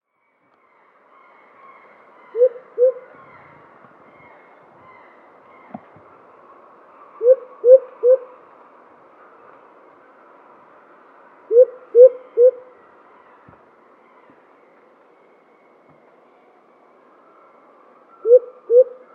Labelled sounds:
Blue-capped Motmot (Momotus coeruliceps)
- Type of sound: Dawn calling, call
- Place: Santuario Bosque de Niebla, Mexico
- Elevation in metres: 1400
- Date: 2016-03-27 06:30
- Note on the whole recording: Understory of second growth forest. Code: MICRAS_2747_0056_Momotus_coeruliceps